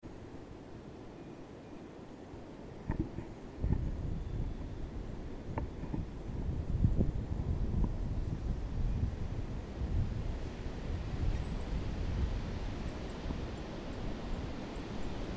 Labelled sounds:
Tufted Titmouse (Baeolophus bicolor)
- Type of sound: call
- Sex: female, male
- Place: Newark, New Castle County, Delaware, United States
- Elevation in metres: 40
- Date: 2013-04-19 13:30
- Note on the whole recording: This recording is described in detail in the following publication: Halley, M. R. 2015. Sexual behavior of Tufted Titmice in the Mid-Atlantic Piedmont and southern New Jersey. Cassinia 74/75:66–70